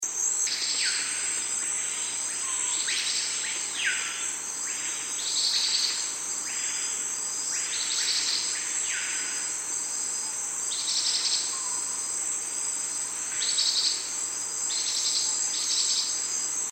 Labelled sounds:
Rufous-bellied Euphonia (Euphonia rufiventris)
- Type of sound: song
- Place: Serra dos Carajás. Águas Claras, Brazil
- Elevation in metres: 550
- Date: 2002-01-30 16:36
- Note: terra firme forest on steep hillside - natural song of male, accompanied by two female-plumaged birds, moving about in canopy